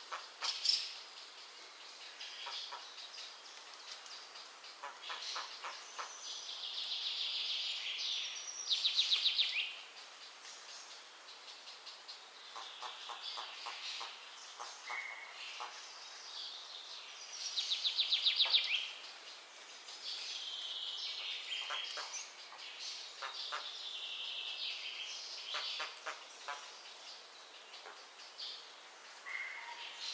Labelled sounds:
Grey Heron (Ardea cinerea)